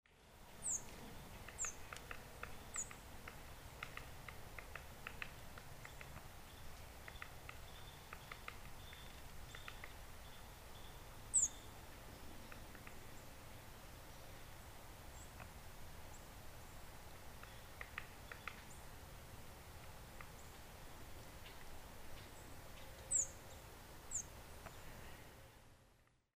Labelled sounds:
Field Sparrow (Spizella pusilla)
- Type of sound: flight call
- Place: Upper Moreland Township (near Bryn Athyn), Montgomery County, Pennsylvania, United States
- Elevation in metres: 80
- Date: 2022-12-11 09:37